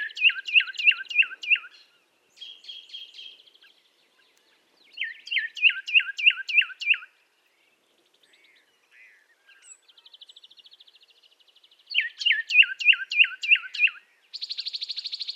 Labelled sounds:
Pyrrhuloxia (Cardinalis sinuatus)
- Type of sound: song